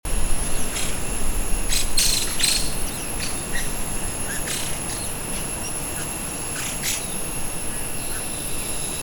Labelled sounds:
Wayanad Laughingthrush (Pterorhinus delesserti)
- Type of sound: call
- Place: Top Slip, Indira Gandhi National Park, Coimbatore, Tamil Nadu, India
- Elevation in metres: 720
- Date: 2011-06-01 15:00